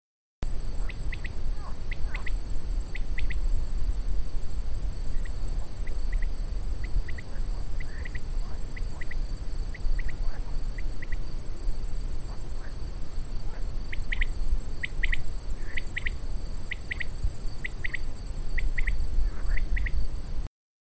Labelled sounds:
Common Quail (Coturnix coturnix)
- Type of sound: song
- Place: Dußlingen, Baden-Württemberg, Germany
- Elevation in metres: 410
- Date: 2011-06-27 22:00